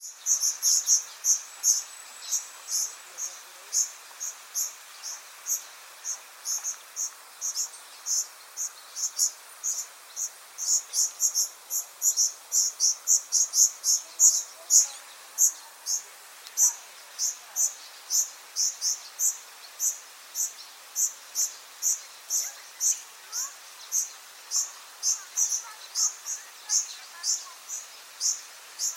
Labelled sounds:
European Serin (Serinus serinus)
- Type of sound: begging call
- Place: Estuário do Âncora, Caminha, Viana do Castelo, Portugal
- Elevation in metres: 0
- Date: 2022-08-07 10:29